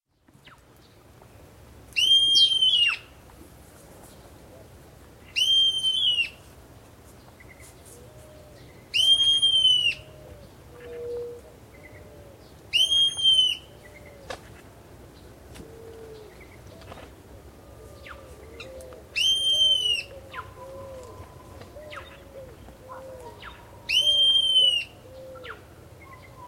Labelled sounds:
Rusty-margined Flycatcher (Myiozetetes cayanensis)
- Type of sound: call
- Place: Eldorado, Mato Grosso do Sul state, Brazil
- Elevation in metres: 340
- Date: 2012-07-18 07:07